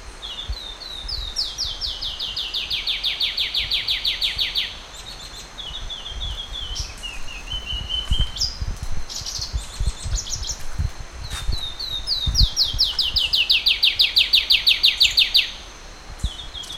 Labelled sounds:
Buff-rumped Warbler (Myiothlypis fulvicauda)
- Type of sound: song